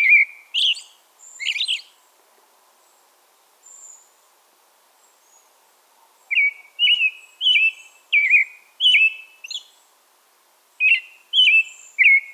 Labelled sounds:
American Robin (Turdus migratorius)